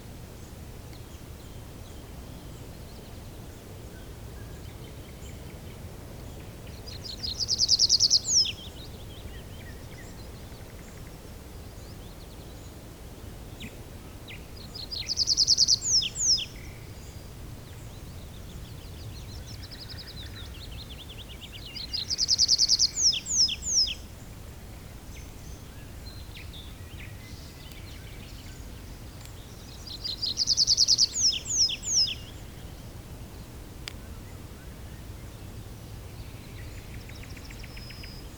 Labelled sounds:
Tree Pipit (Anthus trivialis)
- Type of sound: song